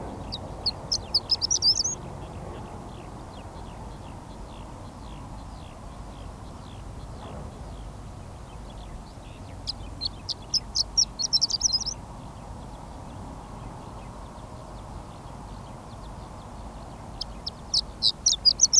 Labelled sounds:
Horned Lark (Eremophila alpestris)
- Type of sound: song
- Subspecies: brandti
- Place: Haixi, Qinghai, China
- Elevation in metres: 3100
- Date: 2013-06-06 07:40
- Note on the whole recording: Chaka lake area